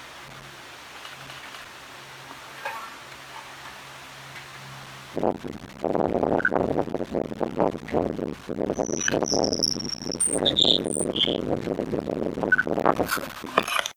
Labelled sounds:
Cassin's Sparrow (Peucaea cassinii)
- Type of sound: song